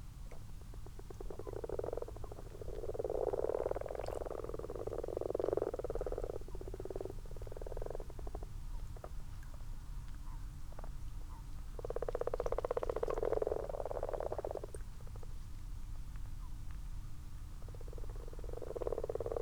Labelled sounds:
Common Frog (Rana temporaria)
- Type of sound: advertisement call